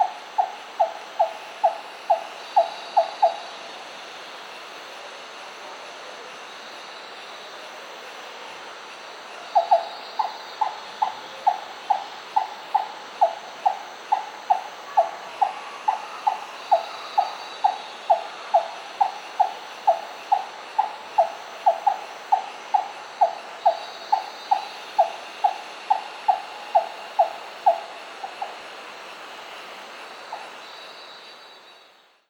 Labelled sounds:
Red-throated Barbet (Psilopogon mystacophanos)
- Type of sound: song